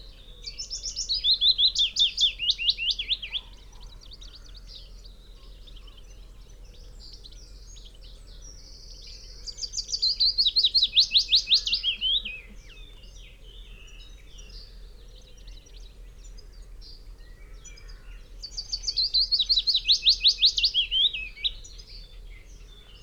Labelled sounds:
Willow Warbler (Phylloscopus trochilus)
- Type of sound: song